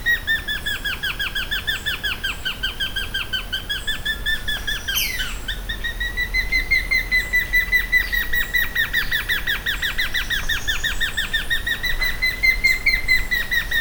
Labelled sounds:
Cocoa Woodcreeper (Xiphorhynchus susurrans)
- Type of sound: song